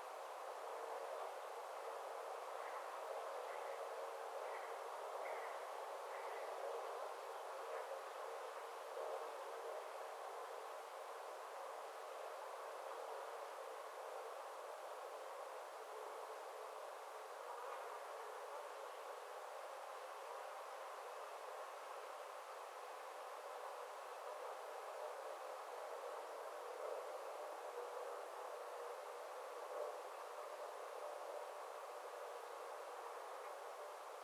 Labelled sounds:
Eurasian Jay (Garrulus glandarius)
- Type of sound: call